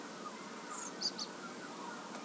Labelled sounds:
Common Blackbird (Turdus merula)
- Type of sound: call, flight call, nocturnal flight call
- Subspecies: merula
- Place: Knott End-on-Sea, Fylde, Lancashire, England, United Kingdom
- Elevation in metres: 0
- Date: 2020-10-14 06:45